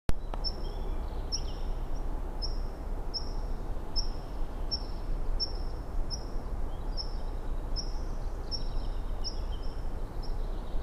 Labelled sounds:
Tree Pipit (Anthus trivialis)
- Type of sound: call
- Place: Oder-Spree (near Spreenhagen), Brandenburg, Germany
- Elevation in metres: 50
- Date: 2013-07-04 15:20